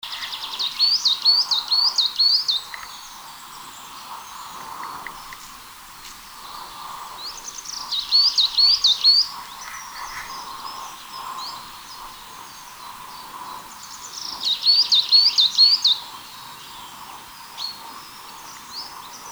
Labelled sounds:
Coal Tit (Periparus ater)
- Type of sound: song
- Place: Meadow Nannhofen, Oberbayern, Bayern, Germany
- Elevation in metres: 550
- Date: 2018-04-11 09:00